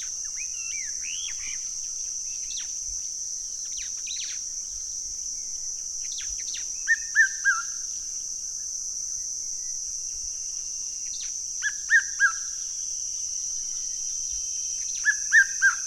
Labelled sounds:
Red-chested Cuckoo (Cuculus solitarius)
- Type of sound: call